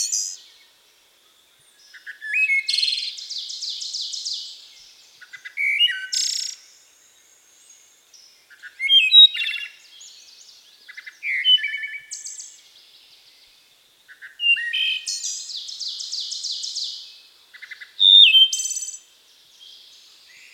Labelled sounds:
Wood Thrush (Hylocichla mustelina)
- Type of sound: song